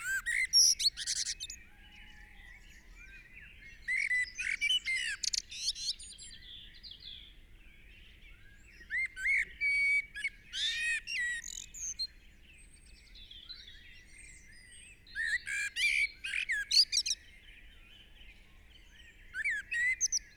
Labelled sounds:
Common Blackbird (Turdus merula)
- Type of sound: song